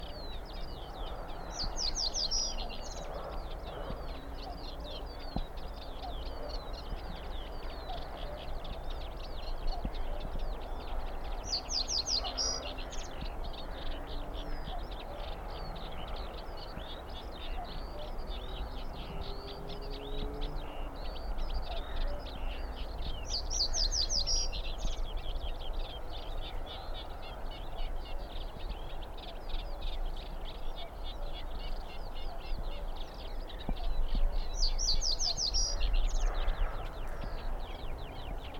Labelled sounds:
Common Reed Bunting (Emberiza schoeniclus)
- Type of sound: song
- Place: Donkey Street, near Burmarsh, Kent, England, United Kingdom
- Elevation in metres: 0
- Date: 2023-05-18 07:00